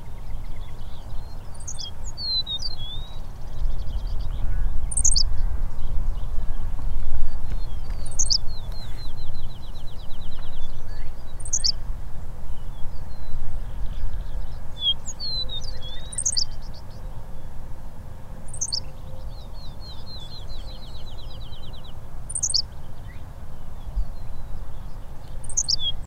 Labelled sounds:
Henslow's Sparrow (Centronyx henslowii)
- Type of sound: song